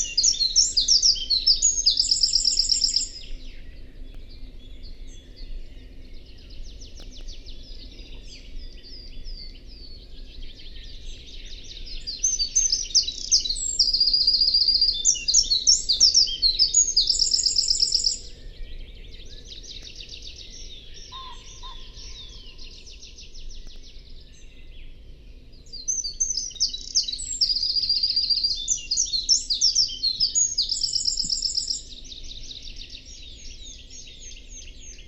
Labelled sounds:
Eurasian Wren (Troglodytes troglodytes)
- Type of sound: song